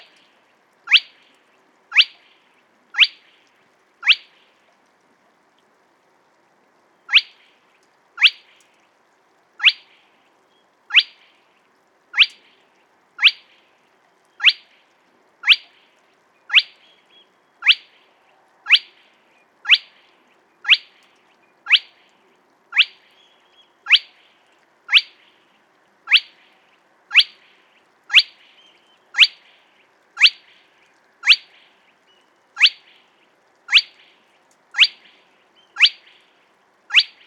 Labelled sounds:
Spotted Crake (Porzana porzana)
- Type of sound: song